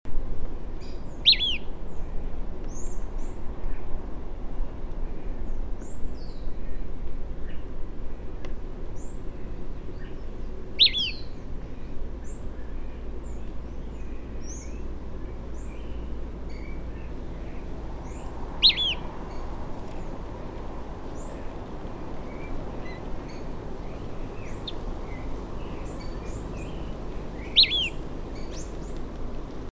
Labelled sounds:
Tropical Pewee (Contopus cinereus)
- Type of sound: song
- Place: Itatiaia National Park. Agulhas Negras road, Brazil
- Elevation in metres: 2000
- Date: 2008-11-14 13:31